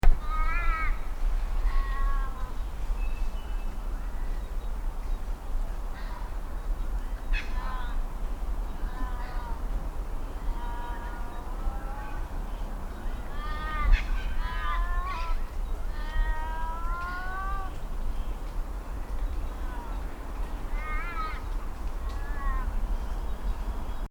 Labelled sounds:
Australian Raven (Corvus coronoides)
- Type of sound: call
- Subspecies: coronoides
- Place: Garigal National Park, NSW, Australia
- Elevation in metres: 100